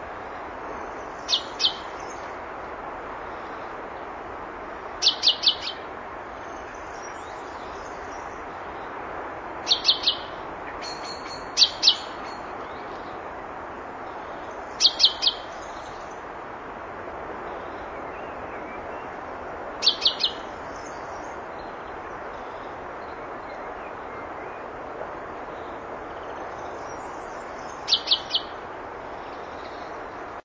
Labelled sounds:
Common Chaffinch (Fringilla coelebs)
- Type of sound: call